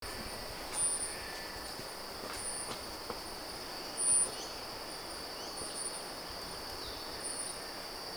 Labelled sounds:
Bornean Stubtail (Urosphena whiteheadi)
- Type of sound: song
- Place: Mount Kinabalu, Bukit Ular trail, Sabah, Borneo, Malaysia
- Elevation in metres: 1900
- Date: 2010-09-20